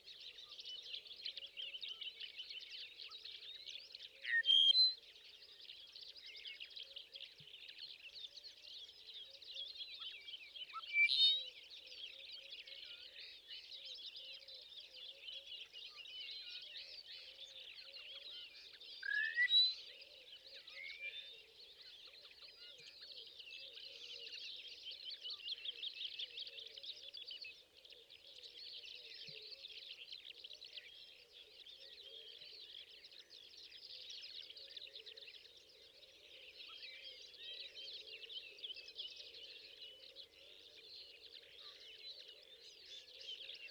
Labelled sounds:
Dupont's Lark (Chersophilus duponti)
- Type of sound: call